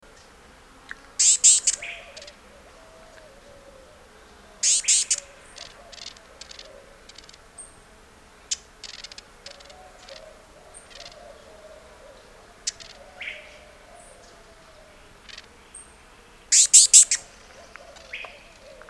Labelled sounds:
Green-fronted Hummingbird (Amazilia viridifrons)
- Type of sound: call
- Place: KM 70 on highway SE of Oaxaca, Oaxaca, Mexico
- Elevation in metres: 1400
- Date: 2013-04-04 10:45